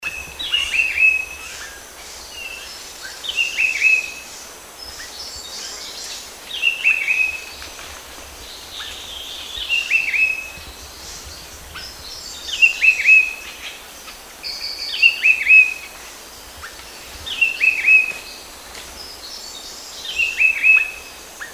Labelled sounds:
Red-tailed Vanga (Calicalicus madagascariensis)
- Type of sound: song
- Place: Chez Arol, Masoala NP, Madagascar
- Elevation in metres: 200
- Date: 2013-12-06 10:00